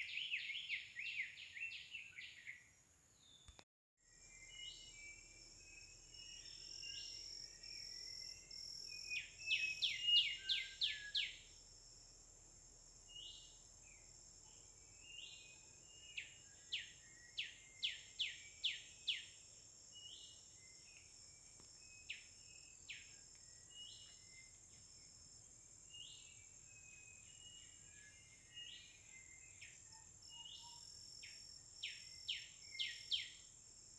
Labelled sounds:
Sooty-capped Babbler (Malacopteron affine)